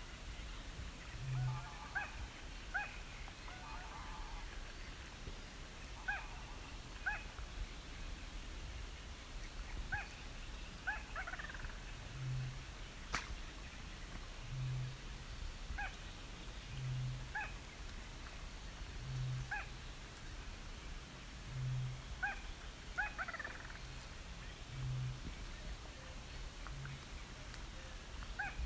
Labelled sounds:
Little Crake (Zapornia parva)
- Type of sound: song